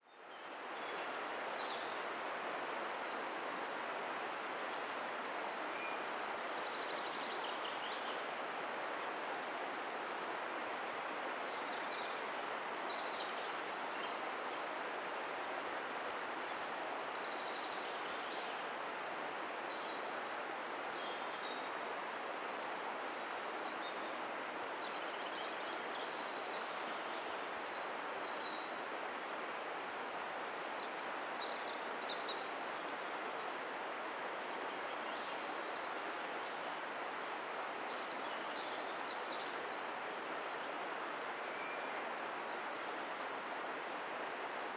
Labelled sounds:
Eurasian Treecreeper (Certhia familiaris)
- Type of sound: song
- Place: Arnac, Cantal, Auvergne-Rhône-Alpes, France
- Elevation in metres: 550
- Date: 2019-05-31 12:50